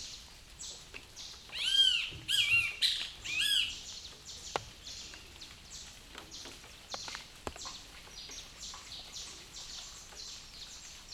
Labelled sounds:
Great Kiskadee (Pitangus sulphuratus)
- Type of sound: song